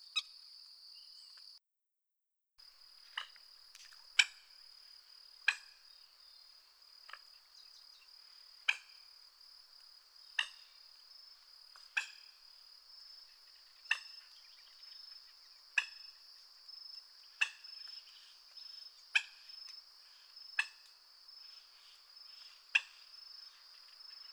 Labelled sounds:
Common Gallinule (Gallinula galeata)
- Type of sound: call